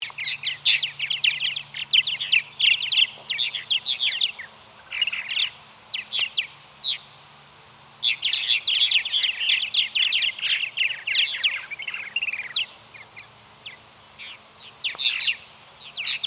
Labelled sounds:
Purple Martin (Progne subis)
- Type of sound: call, song
- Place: Crapo Park, Burlington, Des Moines County, Iowa, United States
- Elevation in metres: 200
- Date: 2023-07-28 09:30